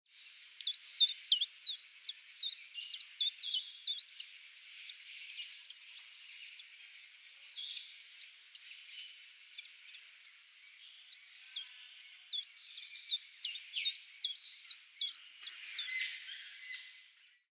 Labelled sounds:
Common Chiffchaff (Phylloscopus collybita)
- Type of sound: song
- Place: Lake Awassa, Ethiopia
- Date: 2015-12-17 11:00